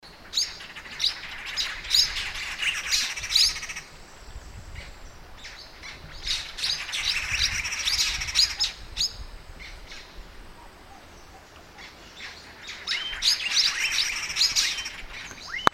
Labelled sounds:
Black-headed Saltator (Saltator atriceps)
- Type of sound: several birds singing at same time
- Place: El Tizatillo, near Tegucigalpa, Honduras
- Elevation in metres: 1300
- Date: 2015-10-10 09:30